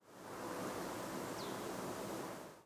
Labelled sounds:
Marsh Tit (Poecile palustris)
- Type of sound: nocturnal flight call
- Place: Tarnos, Landes, Nouvelle-Aquitaine, France
- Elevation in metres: 40
- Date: 2019-10-07 06:00